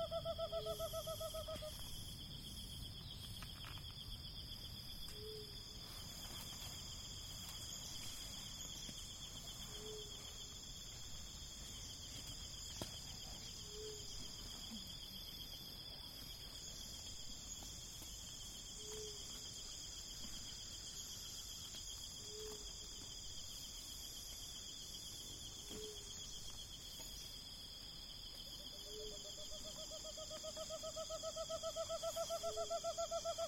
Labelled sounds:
Cinnamon Screech Owl (Megascops petersoni)
- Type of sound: song